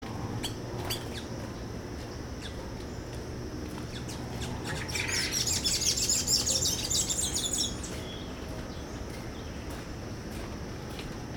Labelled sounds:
Blue-grey Tanager (Thraupis episcopus)
- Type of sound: song
- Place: Arenal Observatory Lodge, Fortuna, Costa Rica
- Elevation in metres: 260
- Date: 2017-01-14 06:30